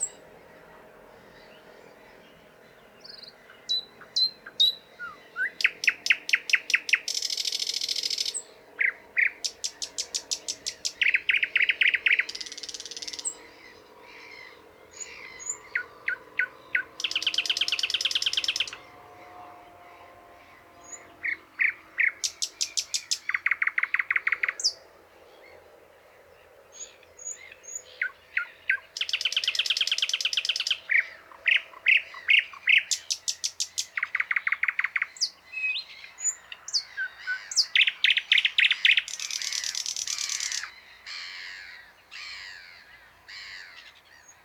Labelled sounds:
Thrush Nightingale (Luscinia luscinia)
- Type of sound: song